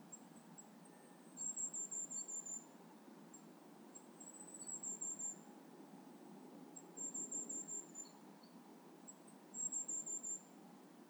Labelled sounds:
Goldcrest (Regulus regulus)
- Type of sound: call